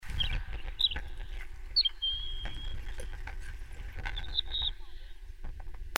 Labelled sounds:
Ashy-crowned Sparrow-Lark (Eremopterix griseus)
- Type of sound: call, song
- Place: Satara, Maharashtra, India
- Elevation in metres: 600
- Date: 2015-08-21 04:30